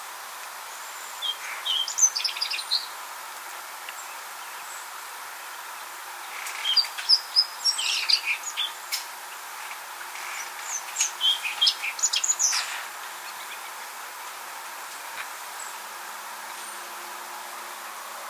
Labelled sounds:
Song Sparrow (Melospiza melodia)
- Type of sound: song
- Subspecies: melodia
- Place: Yard, Croton, New York, United States
- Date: 2013-11-11 14:10